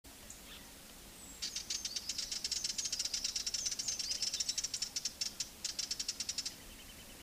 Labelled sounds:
Sardinian Warbler (Curruca melanocephala)
- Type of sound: call
- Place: lora del río, sevilla, andalucía, Spain
- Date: 2015-12-05